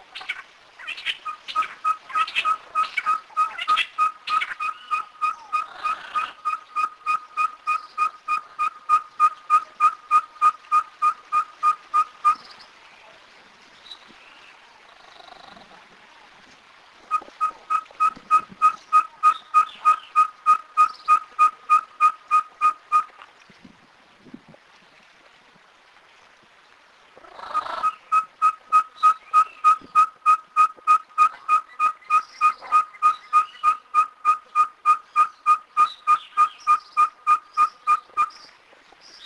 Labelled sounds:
Ferruginous Pygmy Owl (Glaucidium brasilianum)
- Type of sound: song